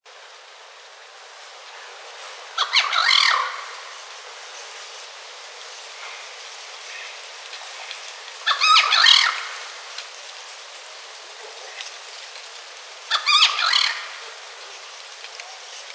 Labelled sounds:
Cuban Crow (Corvus nasicus)
- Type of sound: song
- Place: Finca La Belen, Camaguey, Cuba
- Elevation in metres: 120
- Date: 2011-04-07 11:00